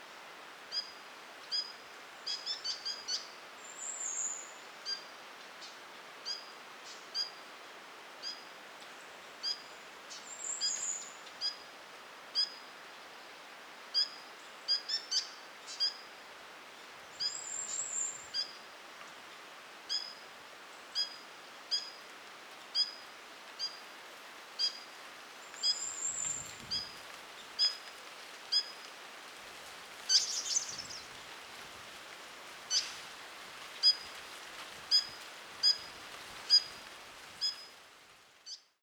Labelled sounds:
White-throated Fantail (Rhipidura albicollis)
- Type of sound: call